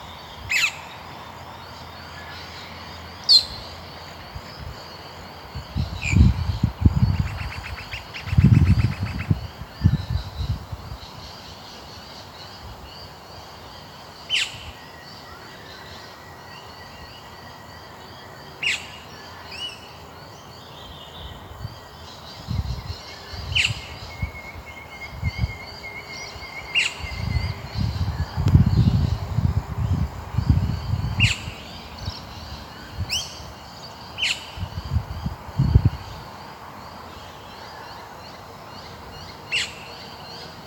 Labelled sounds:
Australasian Figbird (Sphecotheres vieilloti)
- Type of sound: song
- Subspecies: vieilloti
- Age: adult
- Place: Aspley, Brisbane City, Queensland, Australia
- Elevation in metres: 30
- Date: 2020-06-11 11:02